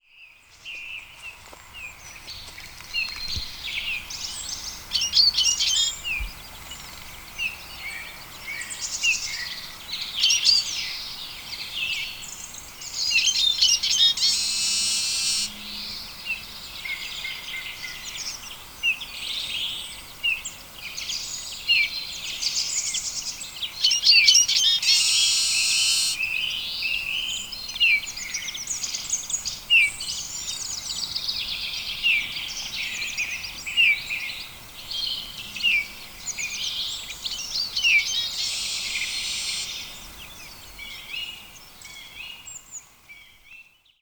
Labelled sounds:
Eurasian Siskin (Spinus spinus)
- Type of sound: song
- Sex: male
- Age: adult
- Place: Viborg, Viborg Municipality, Central Denmark Region, Denmark
- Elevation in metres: 40
- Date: 2024-03-24 08:59
- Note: Wind- and traffic noise reduced through EQ